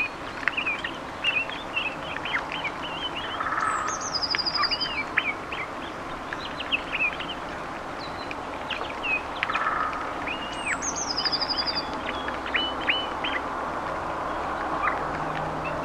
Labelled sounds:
Pine Grosbeak (Pinicola enucleator)